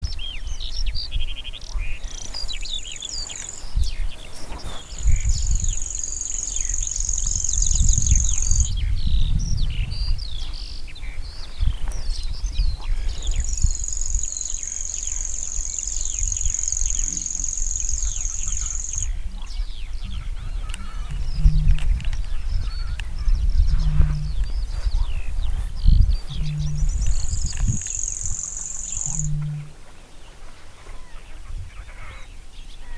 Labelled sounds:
Common Grasshopper Warbler (Locustella naevia)
- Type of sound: song
- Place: Abzelilovskiy rayon, Respublika Bashkortostan, Russian Federation
- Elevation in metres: 400
- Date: 2016-05-06 07:30